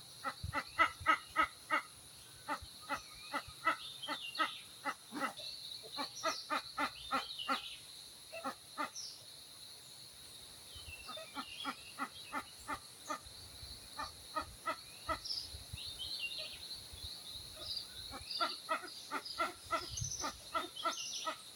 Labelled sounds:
Boat-billed Heron (Cochlearius cochlearius)
- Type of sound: song